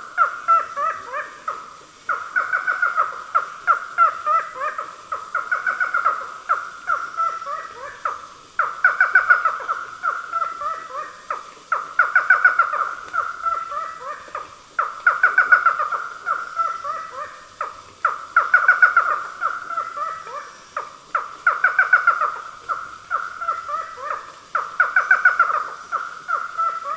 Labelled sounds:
Cryptic Forest Falcon (Micrastur mintoni)
- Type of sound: call